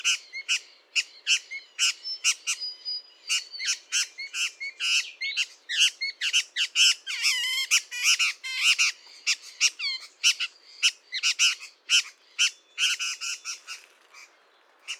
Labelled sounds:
Chinese Babax (Pterorhinus lanceolatus)
- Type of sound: call
- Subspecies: lanceolatus
- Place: Hu Ping Shan NNR, Hunan province, China
- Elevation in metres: 1575
- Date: 2017-06-05 14:00
- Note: Forest clearing with scattered trees and farmland. 12dB HP 500Hz, 8dB NR